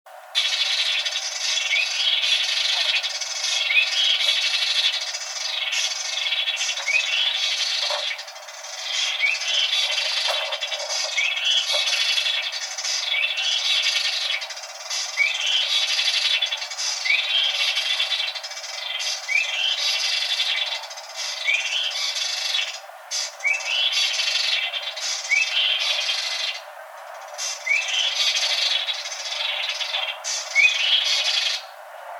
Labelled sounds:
Apolinar's Wren (Cistothorus apolinari)
- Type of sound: song
- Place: Parque Natural Sumapaz, Laguna de Chisaca, Colombia
- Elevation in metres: 3500
- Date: 2011-08-15 08:00